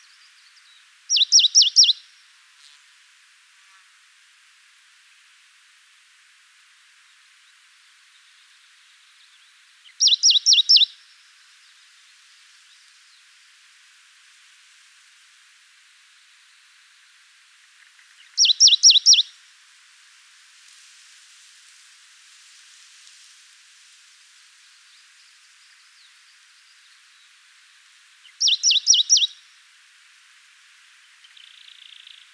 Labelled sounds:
Dusky Warbler (Phylloscopus fuscatus)
- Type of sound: song